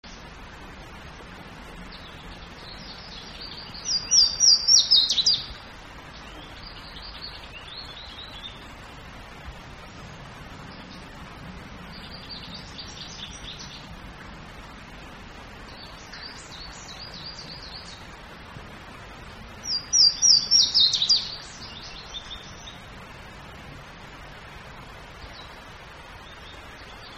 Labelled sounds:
Louisiana Waterthrush (Parkesia motacilla)
- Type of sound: song
- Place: Amelia, VA, United States
- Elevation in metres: 100
- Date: 2004-04-24 08:00